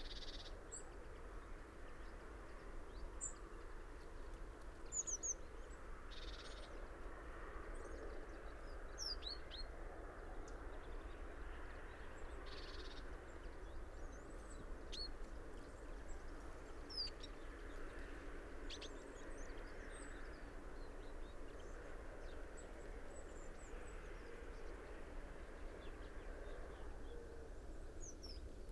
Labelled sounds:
Great Tit (Parus major)
- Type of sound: call